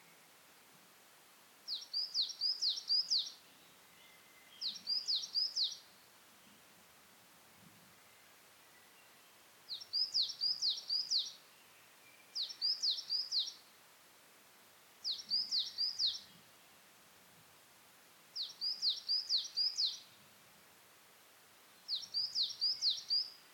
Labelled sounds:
Coal Tit (Periparus ater)
- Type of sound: song
- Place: Gmina Stary Sącz (near Skrudzina), Powiat Nowosądecki, Małopolskie, Poland
- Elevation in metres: 480
- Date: 2022-04-30 11:30